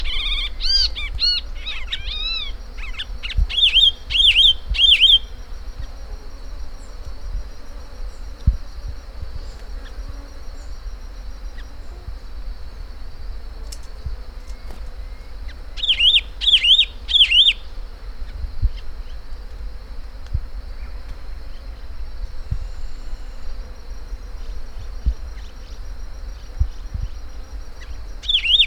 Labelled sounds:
Grey-eyed Greenlet (Hylophilus amaurocephalus)
- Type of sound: song
- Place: Antônio Dias, Minas Gerais, Brazil
- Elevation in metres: 400
- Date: 2016-07-30 10:00